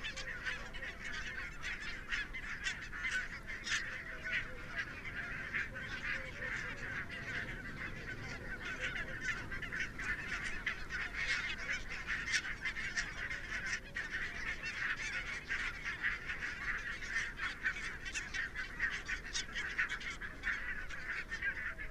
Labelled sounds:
Barnacle Goose (Branta leucopsis)